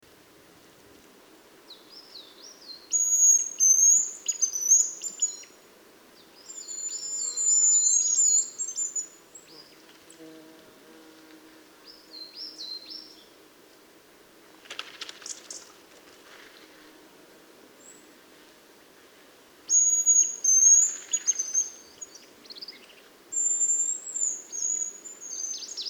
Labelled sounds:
Hazel Grouse (Tetrastes bonasia)
- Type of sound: call, song
- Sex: male
- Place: Tivedens National Park, Västergötland, Sweden
- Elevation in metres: 170
- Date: 2013-08-25 07:48
- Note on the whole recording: Probably young males display in a family group. At least 7 birds were seen. I'm not sure if that coal Tit similar call in the beginning is coal Tit or Hazel Grouse